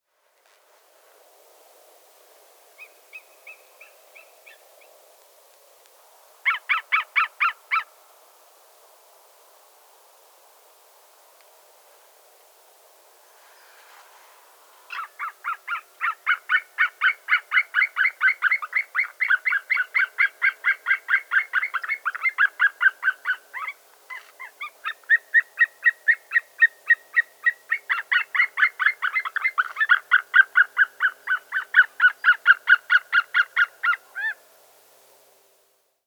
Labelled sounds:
White-tailed Eagle (Haliaeetus albicilla)
- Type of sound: duet, song
- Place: Skognesset, Tromsø, Troms, Norway
- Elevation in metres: 30
- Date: 2021-02-02 13:30